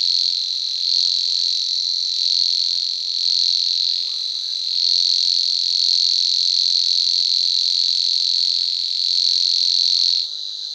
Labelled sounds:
Savi's Warbler (Locustella luscinioides)
- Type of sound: song